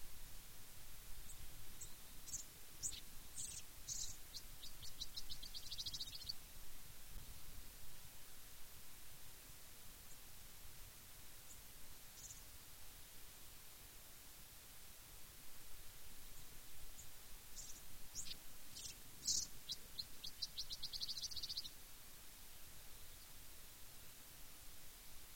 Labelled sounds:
Botteri's Sparrow (Peucaea botterii)